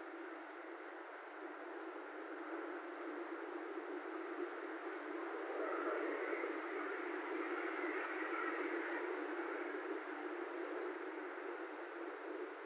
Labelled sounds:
Long-tailed Tit (Aegithalos caudatus)
- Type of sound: alarm call
- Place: Bobingen / Schwettinger -in Bayern, Germany
- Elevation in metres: 516
- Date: 2020-01-04